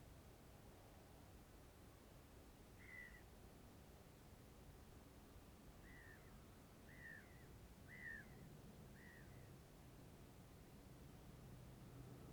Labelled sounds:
Black-headed Gull (Chroicocephalus ridibundus)
- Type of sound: nocturnal flight call
- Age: adult
- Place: Scaldwell, Northamptonshire, United Kingdom
- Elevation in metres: 110
- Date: 2021-03-21 20:03
- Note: Zoom H1 and parabolic